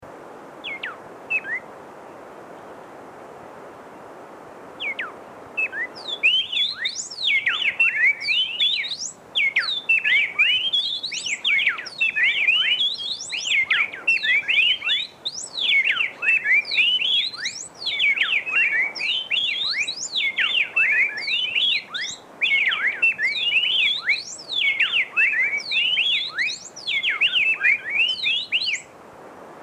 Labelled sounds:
Inca Wren (Pheugopedius eisenmanni)
- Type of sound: song
- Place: Abra Malaga towards San Luiz, Peru
- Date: 2004-06-29
- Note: Responding playback in duet